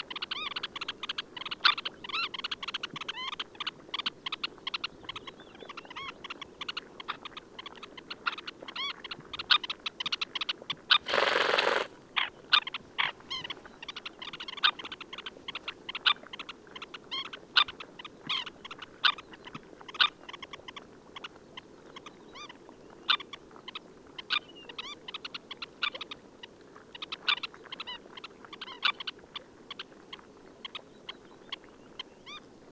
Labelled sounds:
Red-necked Phalarope (Phalaropus lobatus)
- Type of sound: song